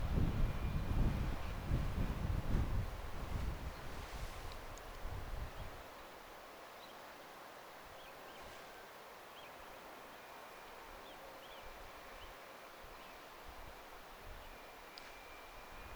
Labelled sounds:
Woodlark (Lullula arborea)
- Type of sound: flight call
- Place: Gmina Leśna (near Pobiedna), lubański, Dolnośląskie, Poland
- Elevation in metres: 500
- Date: 2021-10-27 11:00
- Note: Bird flying to SW